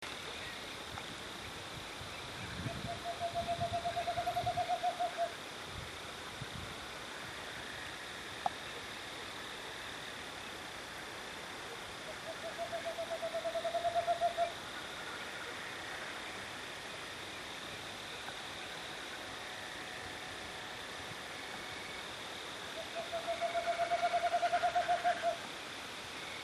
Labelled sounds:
Long-tufted Screech Owl (Megascops sanctaecatarinae)
- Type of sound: song
- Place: Araranguá, Araranguá, Santa Catarina, Brazil
- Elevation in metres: 10
- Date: 2011-09-02 19:00